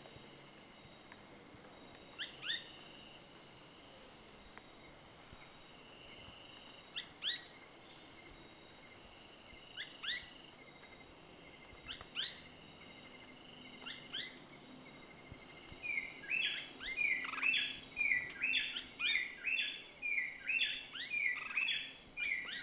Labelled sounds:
Azara's Spinetail (Synallaxis azarae)
- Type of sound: song